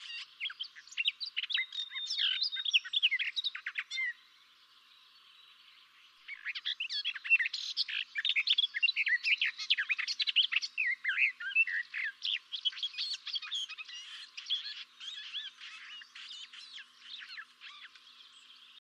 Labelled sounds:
Garden Warbler (Sylvia borin)
- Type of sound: Song